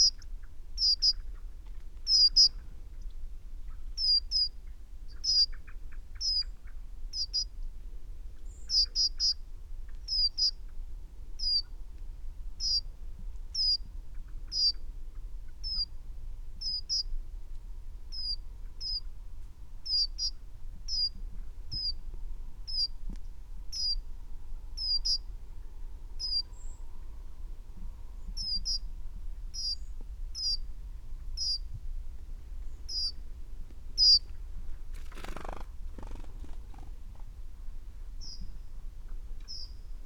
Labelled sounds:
Dunnock (Prunella modularis)
- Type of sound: call